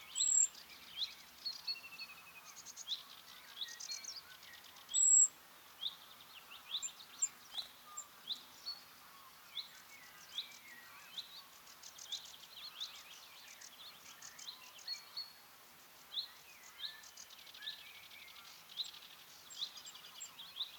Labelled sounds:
Eurasian Treecreeper (Certhia familiaris)